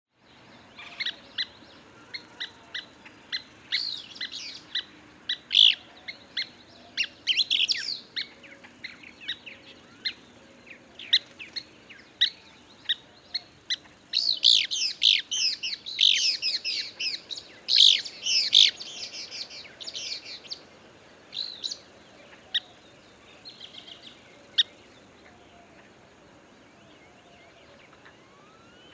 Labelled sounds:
Couch's Kingbird (Tyrannus couchii)
- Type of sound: call
- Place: Bentsen-Rio Grande SP, Texas, United States
- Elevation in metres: 40
- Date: 2015-05-13 06:53
- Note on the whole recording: several on telephone wire by river